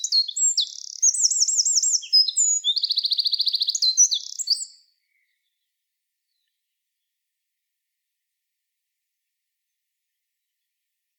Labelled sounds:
Eurasian Wren (Troglodytes troglodytes)
- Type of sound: song